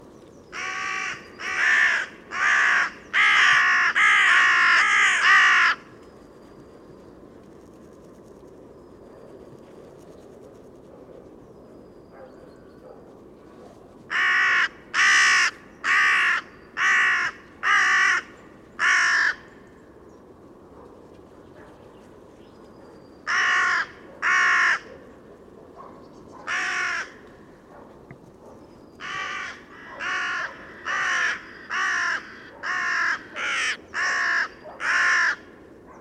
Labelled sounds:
Carrion Crow (Corvus corone)
- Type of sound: call
- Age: adult
- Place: Arrondissement de Tournai-Mouscron (near Brunehaut), Hainaut, Wallonia, Belgium
- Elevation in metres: 20
- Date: 2023-03-02 10:30
- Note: Three different birds